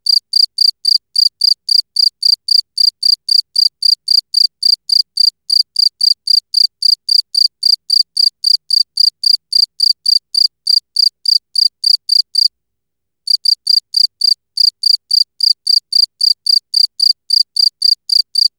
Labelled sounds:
Field Cricket (Gryllus campestris)
- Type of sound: calling song